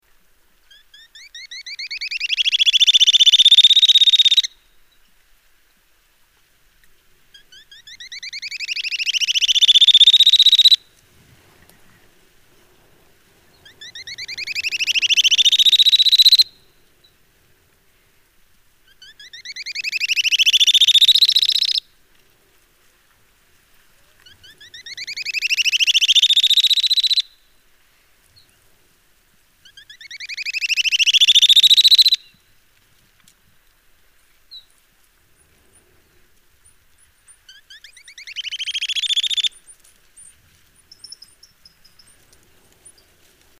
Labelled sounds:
White-chinned Thistletail (Asthenes fuliginosa)
- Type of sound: song
- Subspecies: fuliginosa
- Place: Parque Nacional Natural Chingaza, Cundinamarca, Colombia
- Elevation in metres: 3400
- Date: 2011-06-06 09:30